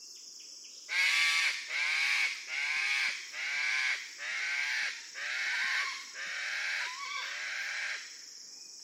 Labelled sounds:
Eclectus Parrot (Eclectus roratus)
- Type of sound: call
- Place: Foli, Halmahera, Indonesia
- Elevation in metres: 120
- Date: 2017-07-07 07:30